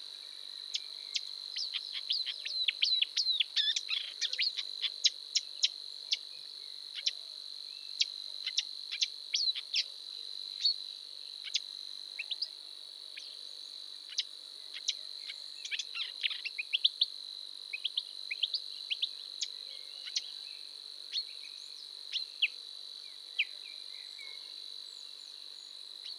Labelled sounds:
Marsh Warbler (Acrocephalus palustris)
- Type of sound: song